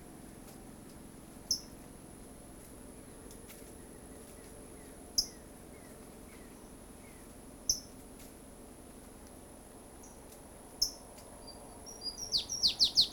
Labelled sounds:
Flavescent Warbler (Myiothlypis flaveola)